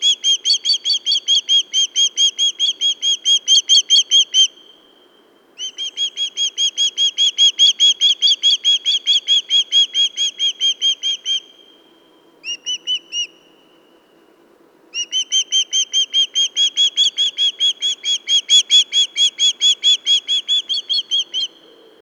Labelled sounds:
Western Osprey (Pandion haliaetus)
- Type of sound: alarm call